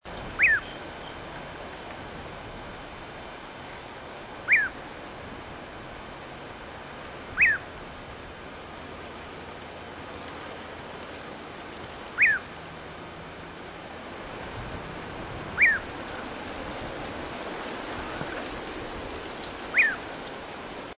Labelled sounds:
Pygmy Nightjar (Nyctipolus hirundinaceus)
- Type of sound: song
- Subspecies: vielliardi
- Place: Boa Nova, BA - dry forest, Brazil
- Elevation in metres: 740
- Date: 2008-11-15 17:50